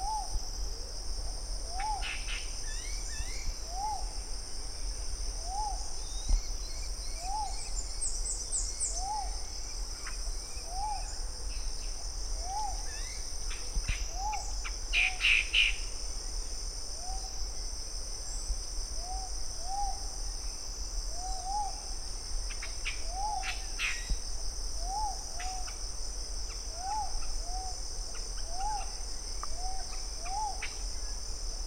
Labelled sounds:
Sultan's Cuckoo-Dove (Macropygia doreya)
- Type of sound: song